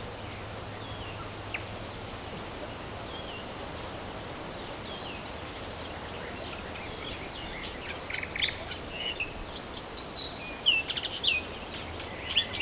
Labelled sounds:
Blyth's Reed Warbler (Acrocephalus dumetorum)
- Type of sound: song